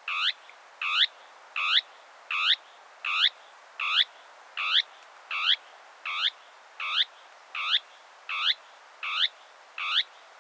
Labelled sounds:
Dusky Tapaculo (Scytalopus fuscus)
- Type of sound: song